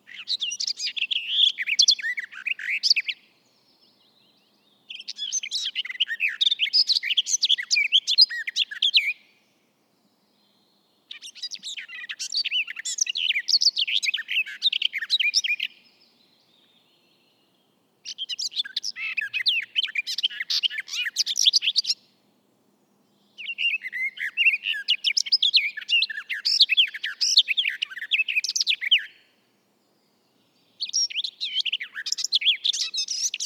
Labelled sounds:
Garden Warbler (Sylvia borin)
- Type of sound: song